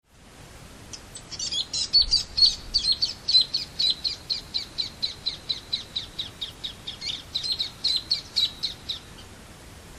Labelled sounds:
Freckle-breasted Thornbird (Phacellodomus striaticollis)
- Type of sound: song
- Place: Banhado do Maçarico region, Rio Grande, Rio Grande do Sul, Brazil
- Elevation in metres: 2
- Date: 2011-06-06 07:15
- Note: After playback; in bushes amidst grasslands and wetlands